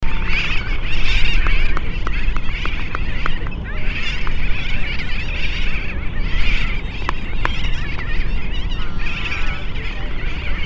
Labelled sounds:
Sooty Tern (Onychoprion fuscatus)
- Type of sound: flight call
- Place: Eastern Island Midway Atoll, United States
- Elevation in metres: 10
- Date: 2012-03-14 09:30